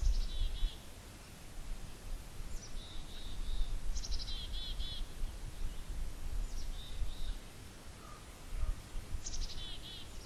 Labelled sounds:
Black-capped Chickadee (Poecile atricapillus)
- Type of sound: call